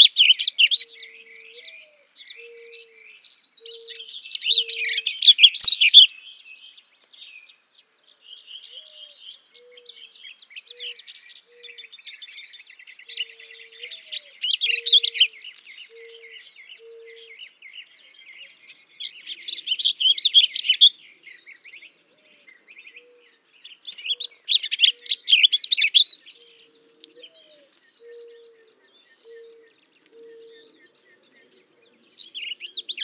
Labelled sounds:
Warbling Vireo (Vireo gilvus)
- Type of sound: song